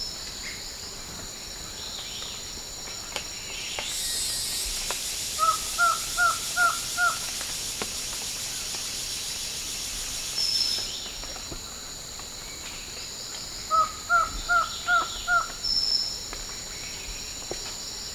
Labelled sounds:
White-shouldered Antshrike (Thamnophilus aethiops)